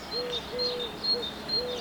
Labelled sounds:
Great Tit (Parus major)
- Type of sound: song
- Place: Gedser, Danmarksgade, Denmark
- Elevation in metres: 8
- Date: 2017-05-26 07:05